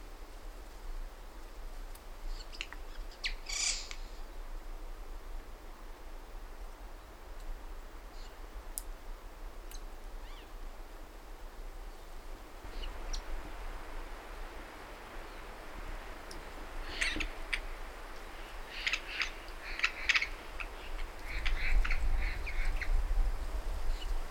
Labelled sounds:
Eurasian Jay (Garrulus glandarius)